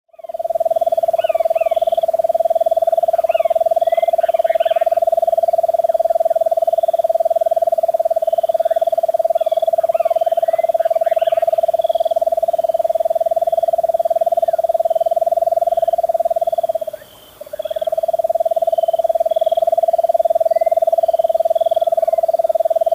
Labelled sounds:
Lesser Nighthawk (Chordeiles acutipennis)
- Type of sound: song
- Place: Proctor Valley Rd, San Diego County, California, United States
- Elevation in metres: 170
- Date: 2020-05-03 04:54